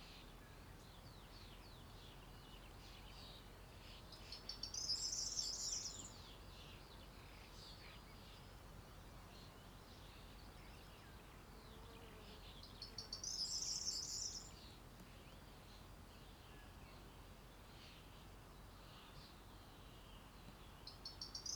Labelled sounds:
Corn Bunting (Emberiza calandra)
- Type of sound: song